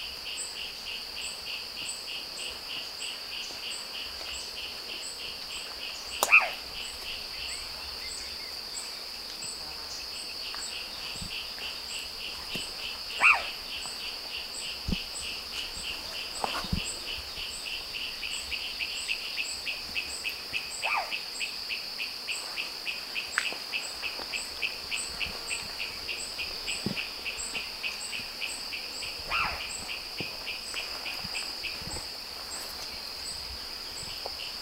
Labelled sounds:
Bannerman's Turaco (Tauraco bannermani)
- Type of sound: alarm call